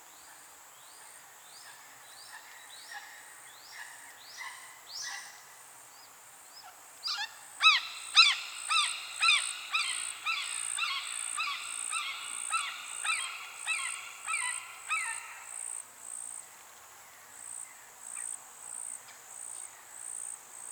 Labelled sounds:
Red-shouldered Hawk (Buteo lineatus)
- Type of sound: flight call